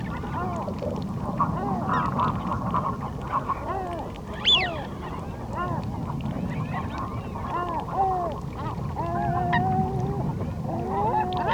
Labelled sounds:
Yellow-legged Gull (Larus michahellis)
- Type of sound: call, nocturnal flight call, song
- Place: Arrondissement de Sarrebourg-Château-Salins (near Tarquimpol), Moselle, Grand Est, France
- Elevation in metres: 220
- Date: 2023-02-12 07:00